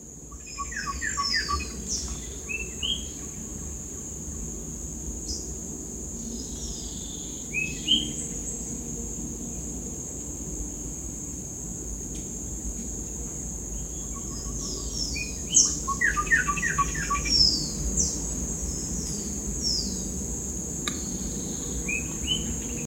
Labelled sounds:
Common Iora (Aegithina tiphia)
- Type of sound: call, song
- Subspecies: viridis
- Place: Sibu Lake Garden, Bahagian Sibu, Sarawak, Malaysia
- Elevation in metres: 20
- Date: 2018-12-12 07:03
- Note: There are two birds in this recording, one is the bold-striped tit-babbler(Macronus bornensis) which is fairly common in the area, and the other one calling shortly is of the common iora(though I would be 80% sure of its ID as I have never heard this type of common iora call before, but the pitch is definitely sure